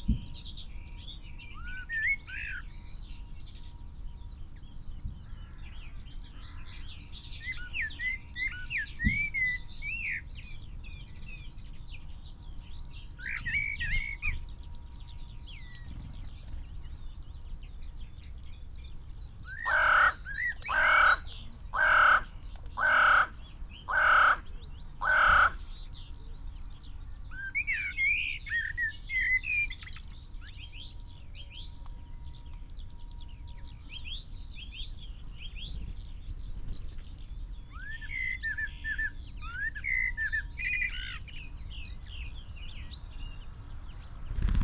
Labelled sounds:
Carrion Crow (Corvus corone)